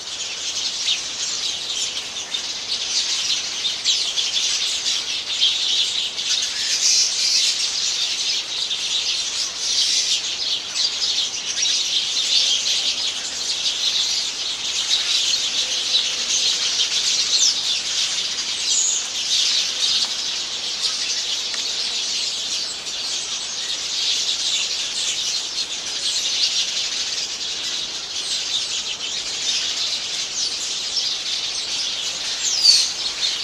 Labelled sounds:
House Sparrow (Passer domesticus)
- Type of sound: call